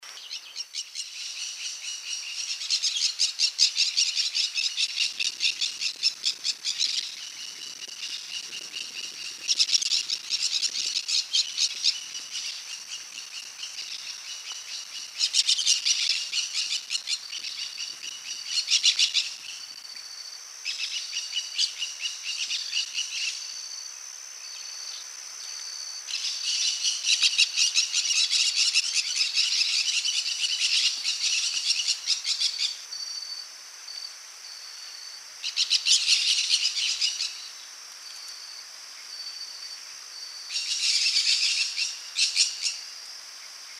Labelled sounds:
Green-cheeked Parakeet (Pyrrhura molinae)
- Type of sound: call
- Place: Achira, Samaipata, Santa Cruz, Bolivia
- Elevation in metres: 1570
- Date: 2021-02-19 11:45
- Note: DCB 821-11